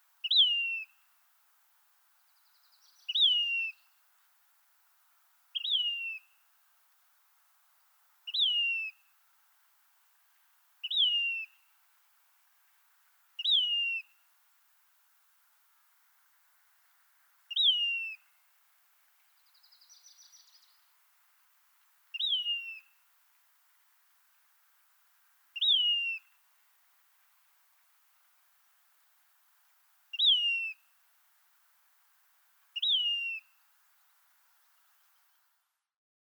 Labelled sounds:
Say's Phoebe (Sayornis saya)
- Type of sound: song